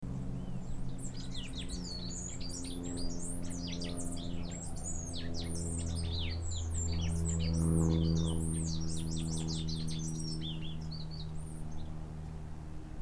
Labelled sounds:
Pale-naped Brushfinch (Atlapetes pallidinucha)
- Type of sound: song
- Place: Floresta de la sabana, vereda Márquez, La Calera, Cundinamarca, Colombia
- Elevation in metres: 2700
- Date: 2017-12-26 08:30
- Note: Pair dutting at the R road. 3m height in bushes and Chusquea bamboo